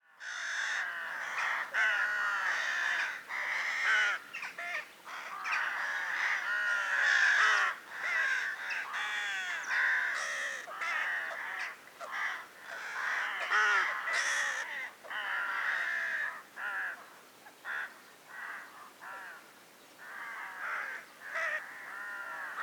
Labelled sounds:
Rook (Corvus frugilegus)
- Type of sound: call, flight call
- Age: adult, juvenile
- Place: Gmina Goniądz (near Wroceń), Powiat moniecki, Podlaskie, Poland
- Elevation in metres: 120
- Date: 2021-07-15 04:45